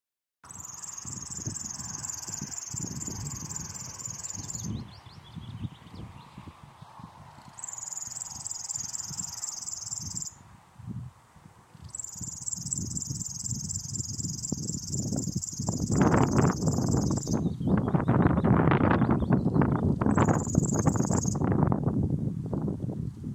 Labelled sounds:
River Warbler (Locustella fluviatilis)
- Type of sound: song
- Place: Lindbäcksstadion väg 373, Piteå Municipality, Norrbottens län, Sweden
- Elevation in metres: 0
- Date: 2018-06-18 15:30